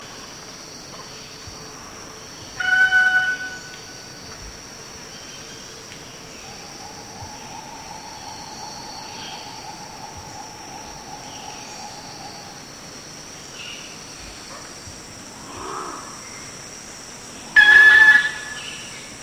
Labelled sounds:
Eclectus Parrot (Eclectus roratus)
- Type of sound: call
- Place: Kai Besar, Indonesia
- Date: 1998-03-25
- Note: Previously published on AVoCet as AV5089. Certainty: 100%. ID determined by: not specifically indicated; recordist normally sees birds recorded and indicates if any question. GPS: Estimate from Google Earth